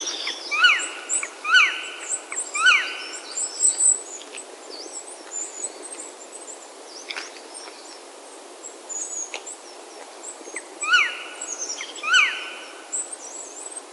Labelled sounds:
Black Woodpecker (Dryocopus martius)
- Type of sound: call
- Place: Augsburg, Siebentischwald, (NoBa), Germany
- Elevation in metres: 500
- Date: 2014-01-22 10:30
- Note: in mixed forest -- This Black Woodpecker is near a (drumming) second Dryocopus martius and give this call...after call for sexual recognition >> XC165240 --- same bird XC165242